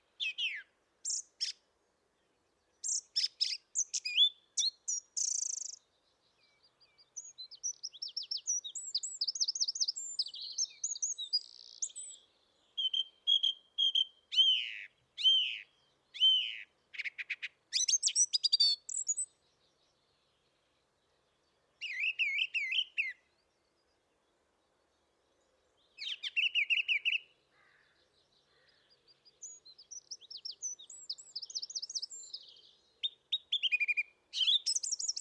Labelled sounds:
Song Thrush (Turdus philomelos)